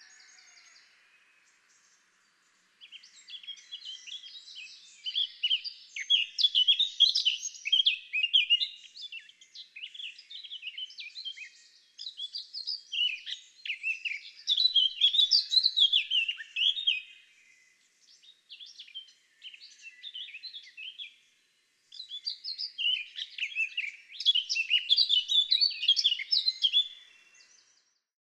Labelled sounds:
Eurasian Blackcap (Sylvia atricapilla)
- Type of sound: song